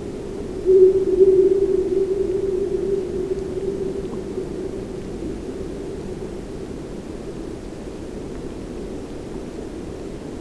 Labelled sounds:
Ural Owl (Strix uralensis)